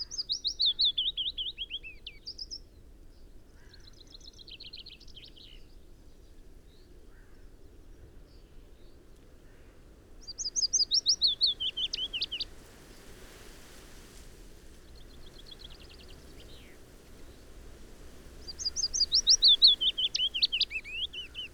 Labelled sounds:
Willow Warbler (Phylloscopus trochilus)
- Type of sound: song